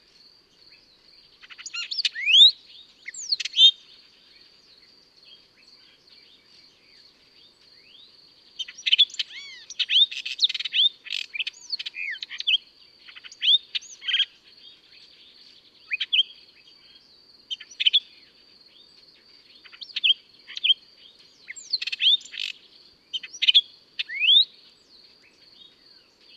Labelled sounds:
Hooded Oriole (Icterus cucullatus)
- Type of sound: dawn song